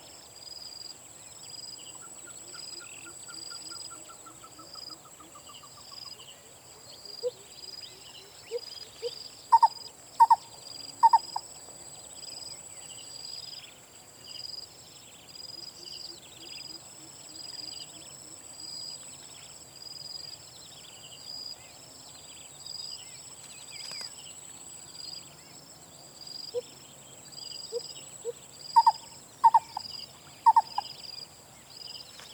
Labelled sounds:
Lesser Coucal (Centropus bengalensis)
- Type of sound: call, song
- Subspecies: bengalensis
- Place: Kumphawapi Lake, Thailand
- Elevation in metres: 170
- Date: 2017-07-21 10:16